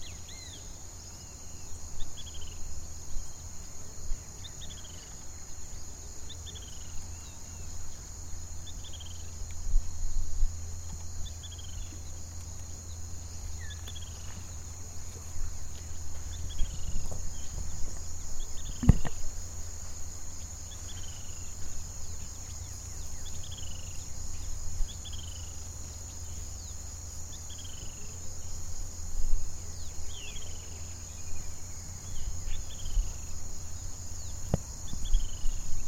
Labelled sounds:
Dark-breasted Spinetail (Synallaxis albigularis)
- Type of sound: song
- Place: Vereda San Fidel. Villagarzon, Putumayo, Colombia
- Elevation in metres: 320
- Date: 2014-09-22 07:00